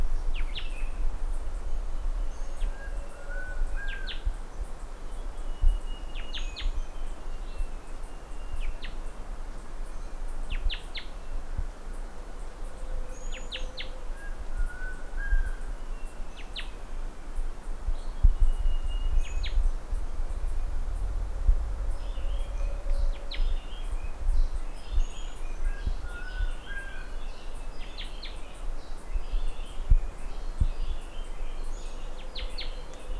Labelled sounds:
Rufous-breasted Antpitta (Grallaricula leymebambae)
- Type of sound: call
- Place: Reserva Geobotánico Pululahua, Pichincha, Ecuador
- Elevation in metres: 2300
- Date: 2022-12-05 05:50